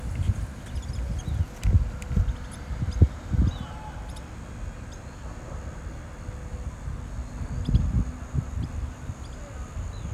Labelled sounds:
Pied Kingfisher (Ceryle rudis)
- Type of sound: call, flight call
- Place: Datong Village, Meilan District, Haikou, Hainan, China
- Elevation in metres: 10
- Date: 2022-12-23 19:00